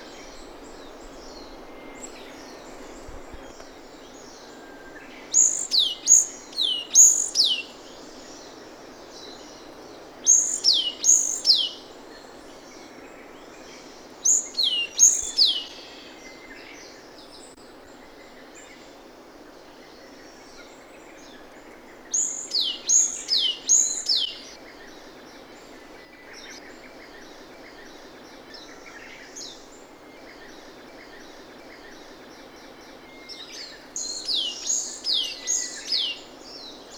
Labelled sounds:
Owston's Tit (Sittiparus owstoni)
- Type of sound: song